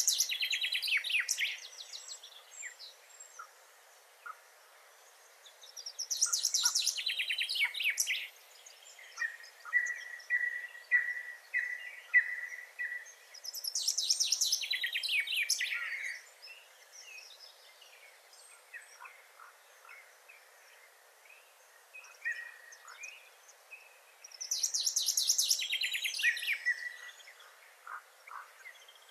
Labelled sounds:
Greater Spotted Eagle (Clanga clanga)